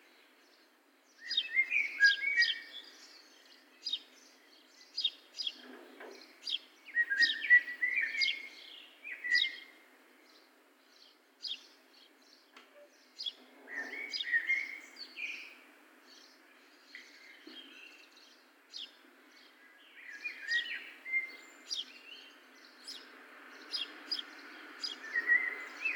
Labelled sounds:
Common Blackbird (Turdus merula)